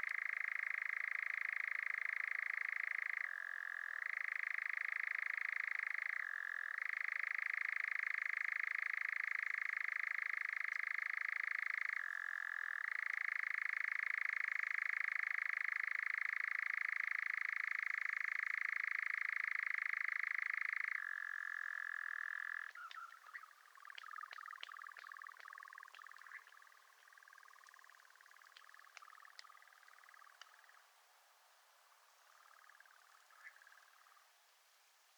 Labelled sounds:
European Nightjar (Caprimulgus europaeus)
- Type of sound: song